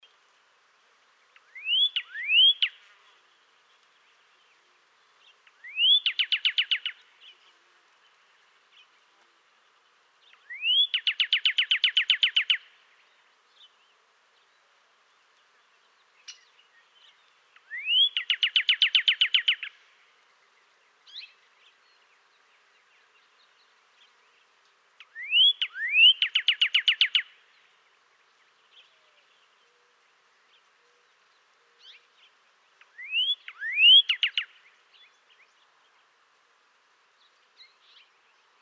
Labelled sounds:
Pyrrhuloxia (Cardinalis sinuatus)
- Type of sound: song
- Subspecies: sinuatus
- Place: Portal, Arizona, United States
- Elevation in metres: 1400
- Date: 2015-05-13 16:31